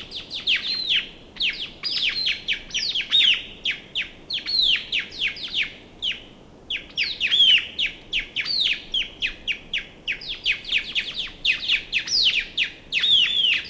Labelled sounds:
White-capped Tanager (Sericossypha albocristata)
- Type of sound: song